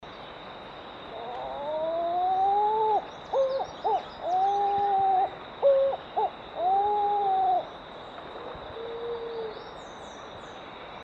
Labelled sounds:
Pale-vented Pigeon (Patagioenas cayennensis)
- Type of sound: call
- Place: Taquaril - Petrópolis - RJ, Brazil
- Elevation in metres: 1000
- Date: 2009-03-21 06:20